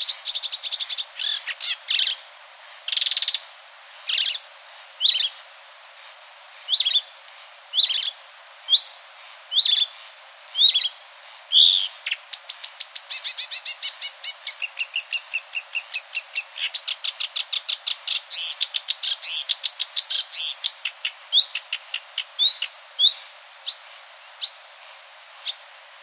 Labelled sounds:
Marsh Warbler (Acrocephalus palustris)